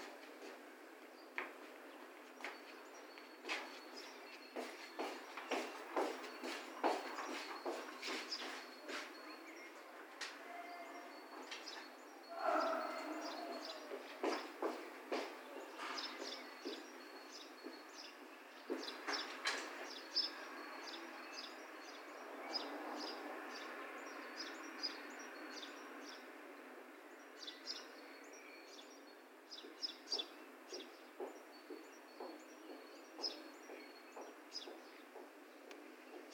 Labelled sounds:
House Sparrow (Passer domesticus)